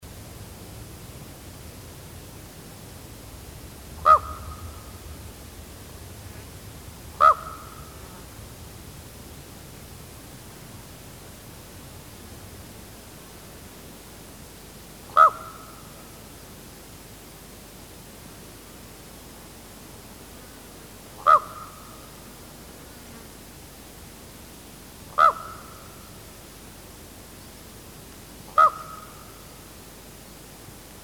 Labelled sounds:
Northern Raven (Corvus corax)
- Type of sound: call
- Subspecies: sinuatus
- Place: Washington: NF317/NF1500, 3 km ENE Rimrock, United States
- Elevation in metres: 1100
- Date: 2018-08-18 17:19
- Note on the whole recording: Rather crow-like sound. I guess it was an immature